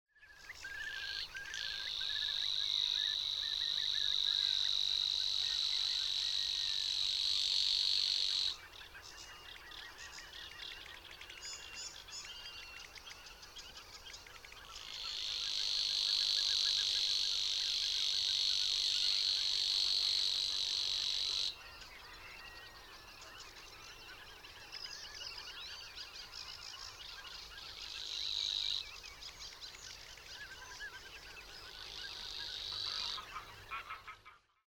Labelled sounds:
Savi's Warbler (Locustella luscinioides)
- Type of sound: song
- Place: Woumen, West-Vlaanderen, Belgium
- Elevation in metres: 0
- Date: 2021-04-17 08:00